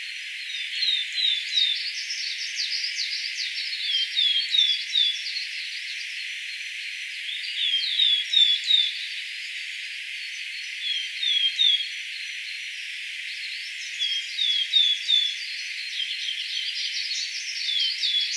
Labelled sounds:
Willow Tit (Poecile montanus)
- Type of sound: song